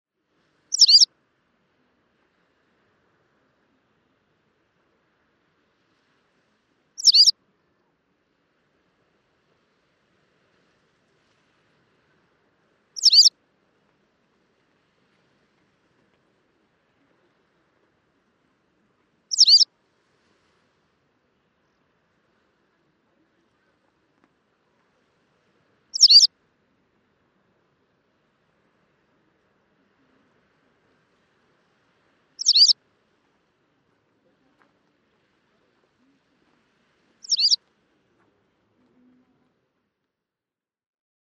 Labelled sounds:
White Wagtail (Motacilla alba)
- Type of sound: song
- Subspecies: alba
- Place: Hel, Powiat pucki, Pomorskie, Poland
- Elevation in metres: 0
- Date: 2020-06-13 12:00